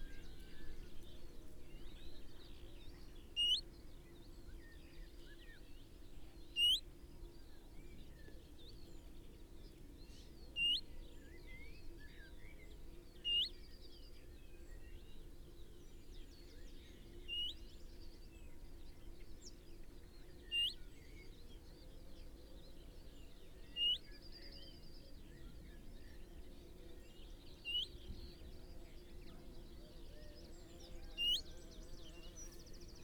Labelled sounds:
Willow Warbler (Phylloscopus trochilus)
- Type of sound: call